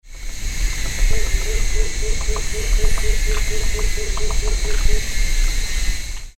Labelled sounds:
White-mantled Barbet (Capito hypoleucus)
- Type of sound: song
- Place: El canon del Rio Claro, Antioquia, Colombia
- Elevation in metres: 750
- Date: 2010-01-24 9:30